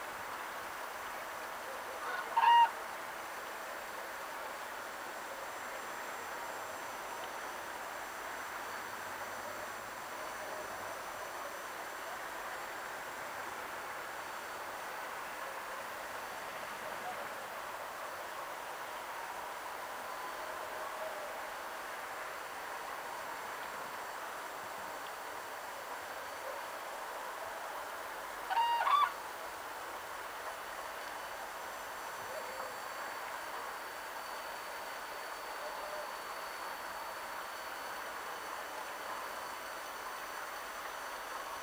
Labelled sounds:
Black-necked Crane (Grus nigricollis)
- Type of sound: call